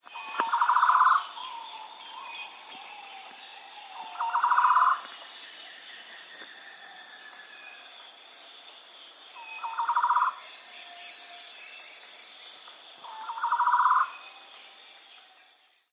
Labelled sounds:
Green Broadbill (Calyptomena viridis)
- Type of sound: song
- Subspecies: viridis
- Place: Johor, Panti Forest Reserve, Malaysia
- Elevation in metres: 10